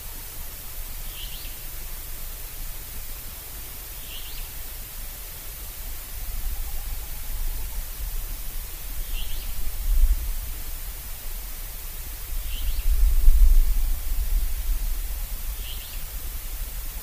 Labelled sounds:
Alder Flycatcher (Empidonax alnorum)
- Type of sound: song